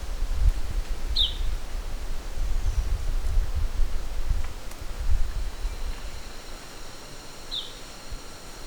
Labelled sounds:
Sulawesi Myzomela (Myzomela chloroptera)
- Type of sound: call
- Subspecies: chloroptera
- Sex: male
- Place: Lore Lindu (Anaso Trail: mid levels), Sulawesi, Indonesia
- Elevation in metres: 2100
- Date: 2013-02-13 11:49